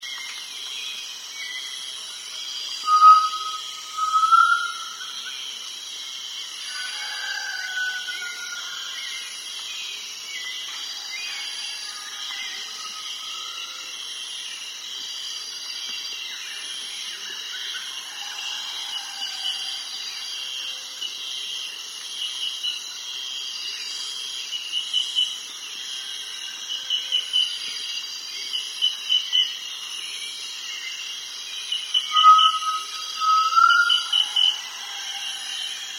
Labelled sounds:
Undulated Tinamou (Crypturellus undulatus)
- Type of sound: song
- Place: Reserva Extrativista Alto Juruá. Foz do Breu, Brazil
- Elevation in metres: 240
- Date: 1999-09-15 05:30
- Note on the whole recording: terra firme forest behind settlement - two birds - one probably the same bird recorded in the same place the previous evening (XC217867)